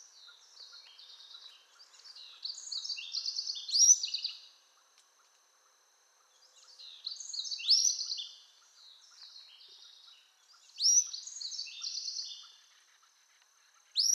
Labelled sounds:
Cordilleran Flycatcher (Empidonax occidentalis)
- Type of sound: call